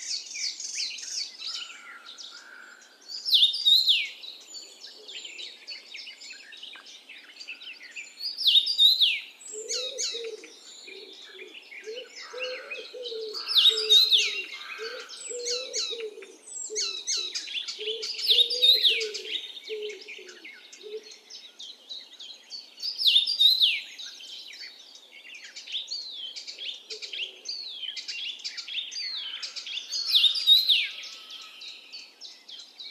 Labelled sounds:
Common Rosefinch (Carpodacus erythrinus)
- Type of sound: song